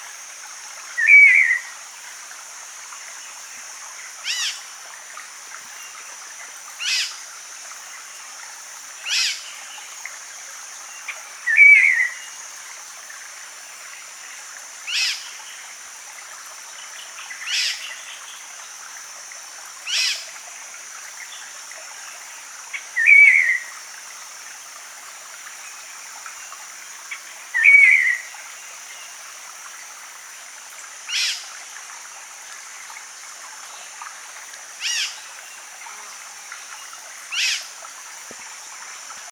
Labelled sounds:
Philippine Bulbul (Hypsipetes philippinus)
- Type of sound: call